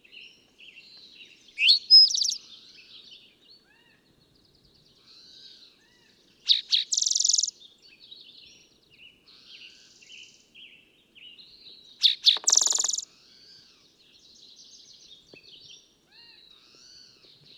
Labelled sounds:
Spotted Towhee (Pipilo maculatus)
- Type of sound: song